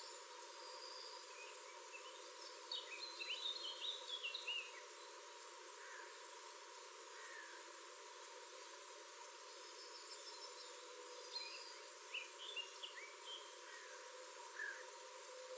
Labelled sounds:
Eurasian Blackcap (Sylvia atricapilla)
- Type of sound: song